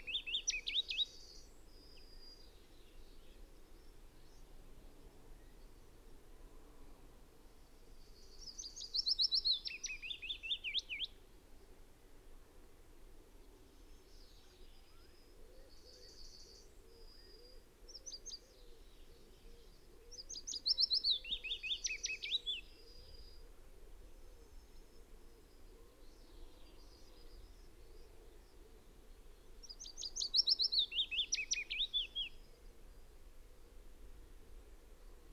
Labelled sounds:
Willow Warbler (Phylloscopus trochilus)
- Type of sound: song